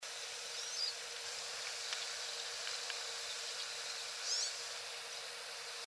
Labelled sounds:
Eurasian Siskin (Spinus spinus)
- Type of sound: call
- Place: Roemerhof near Lauffen am Neckar, Germany
- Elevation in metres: 180